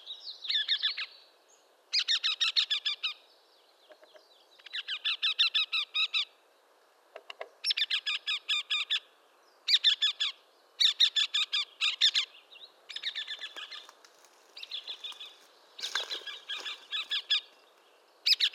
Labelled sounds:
Hairy Woodpecker (Leuconotopicus villosus)
- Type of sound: alarm call